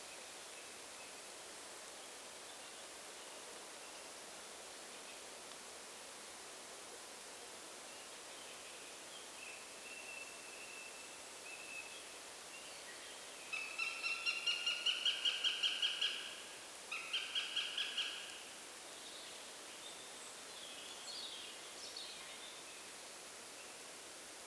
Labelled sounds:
Northern Goshawk (Accipiter gentilis)
- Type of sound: song